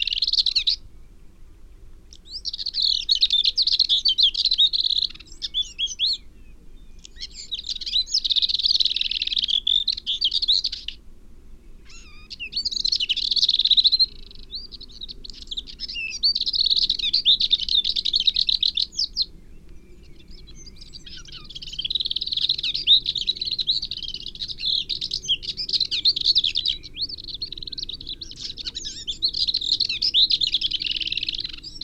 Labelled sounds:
Marmora's Warbler (Curruca sarda)